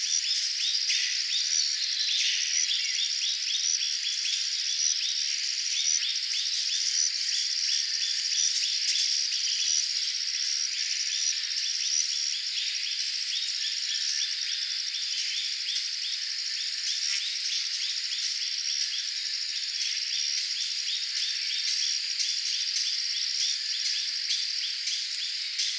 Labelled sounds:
Red-capped Forest Warbler (Artisornis metopias)
- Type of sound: call
- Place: Vikongwa camp and general area, Ndundulu, Udzungwa Mts, Tanzania
- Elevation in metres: 1385
- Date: 2018-11-02 08:41